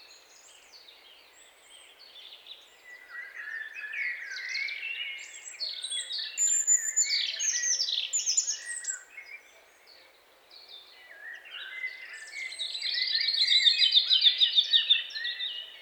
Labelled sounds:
European Robin (Erithacus rubecula)
- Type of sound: song